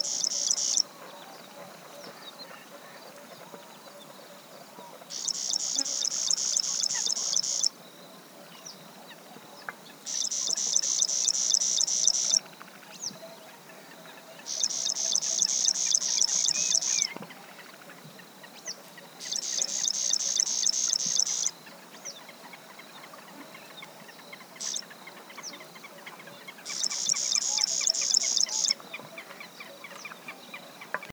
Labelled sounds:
Delicate Prinia (Prinia lepida)
- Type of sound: song